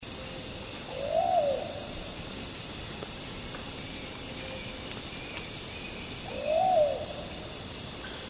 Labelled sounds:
Ruddy Pigeon (Patagioenas subvinacea)
- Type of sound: call
- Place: Brownsweg, Brokopondo, Suriname
- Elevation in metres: 480
- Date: 2017-11-14 08:31